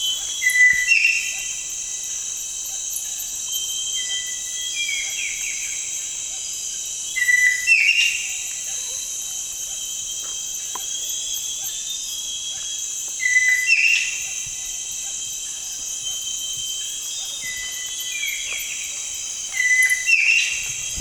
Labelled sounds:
Hook-billed Kingfisher (Melidora macrorrhina)
- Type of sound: song
- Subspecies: waigiuensis
- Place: Waigeo, Raja Ampat Islands, West Papua, Indonesia
- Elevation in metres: 750
- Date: 2017-10-29 17:30